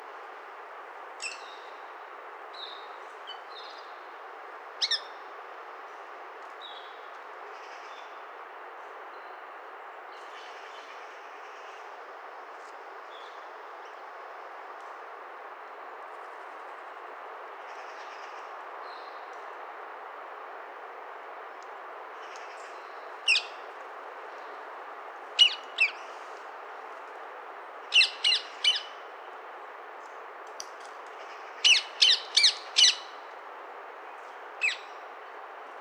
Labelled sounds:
Rose-ringed Parakeet (Psittacula krameri)
- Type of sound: alarm call, call, flight call
- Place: Arrondissement du Havre (near Le Havre), Seine-Maritime, Normandie, France
- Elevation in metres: 30
- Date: 2023-12-14 16:20